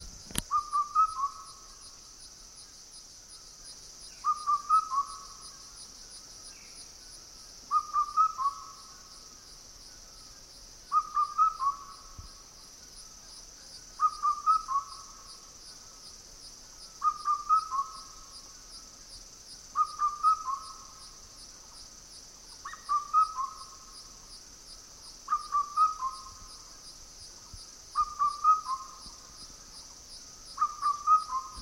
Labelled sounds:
Indian Cuckoo (Cuculus micropterus)
- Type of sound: song
- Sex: male
- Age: adult
- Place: Latpanchar, India
- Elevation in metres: 1000
- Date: 2020-05-16 11:30